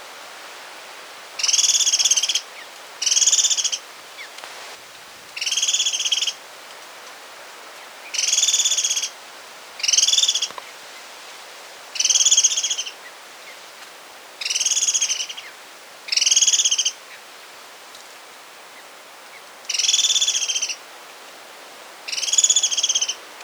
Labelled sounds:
Streaked Wren-Babbler (Gypsophila brevicaudata)
- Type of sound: call